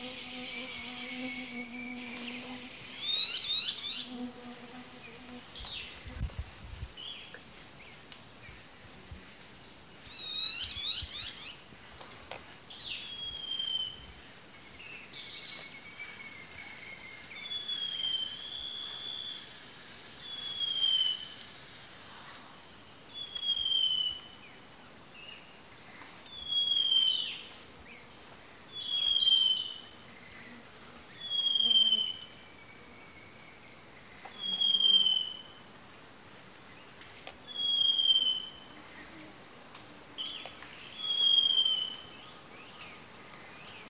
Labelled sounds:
Tawny-crowned Greenlet (Tunchiornis ochraceiceps)